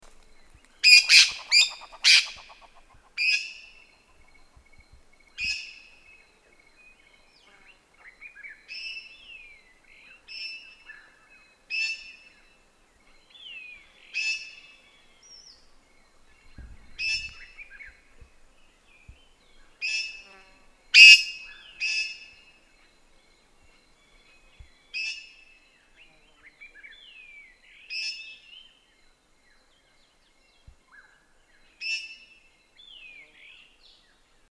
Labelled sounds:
Brown-necked Parrot (Poicephalus fuscicollis)
- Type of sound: call, flight call
- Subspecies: suahelicus
- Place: Dzalanyama Forest Reserve, southern access road, Central Region, Malawi
- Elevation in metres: 1200
- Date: 2015-11-26 11:04